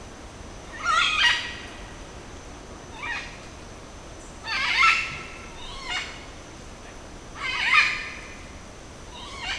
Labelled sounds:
Red-and-green Macaw (Ara chloropterus)
- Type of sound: call
- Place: Manu, Manu, Madre de Dios, Peru
- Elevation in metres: 360
- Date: 2017-10-24 12:00
- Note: Green Red Macaw?